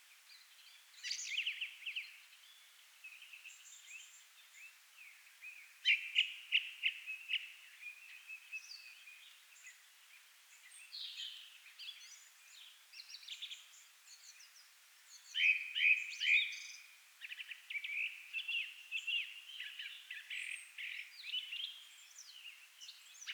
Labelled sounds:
Ring Ouzel (Turdus torquatus)
- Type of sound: song